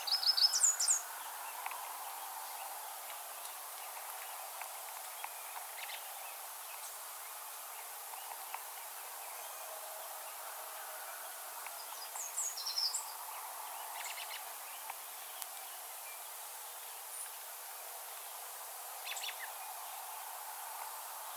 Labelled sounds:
Red Warbler (Cardellina rubra)